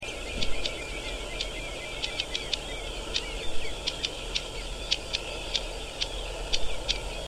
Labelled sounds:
Bluethroat (Luscinia svecica)
- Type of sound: call
- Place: Vadsøya, Norway
- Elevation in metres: 20
- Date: 2004-06-10 23:00
- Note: From video